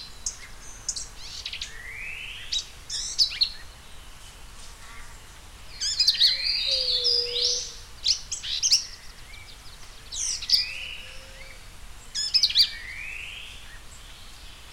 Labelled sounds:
Black-capped Vireo (Vireo atricapilla)
- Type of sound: song